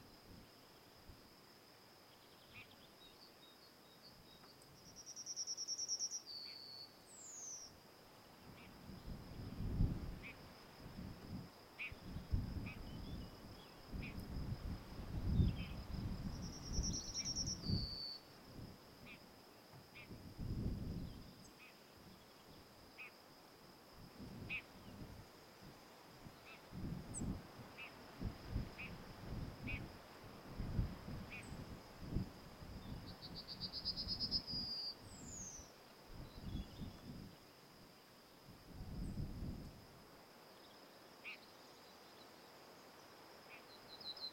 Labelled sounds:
Yellowhammer (Emberiza citrinella)
- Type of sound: song